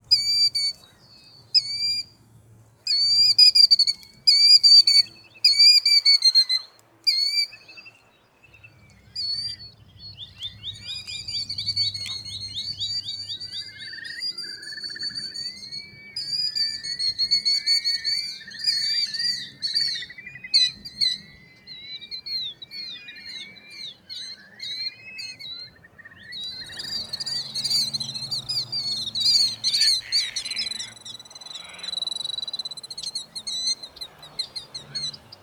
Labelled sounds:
Killdeer (Charadrius vociferus)
- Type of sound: call
- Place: Tommy Thompson Park Floating Bridge (near Toronto), Toronto Division, Ontario, Canada
- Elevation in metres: 80
- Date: 2018-05-31 14:00
- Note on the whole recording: Neumann KMR82i. In field area near open water